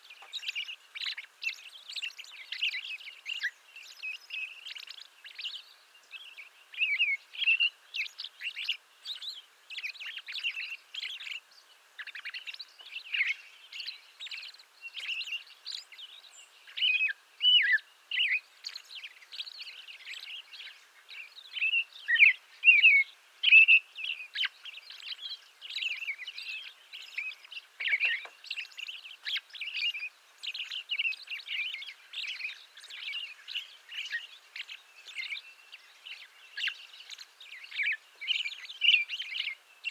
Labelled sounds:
American Robin (Turdus migratorius)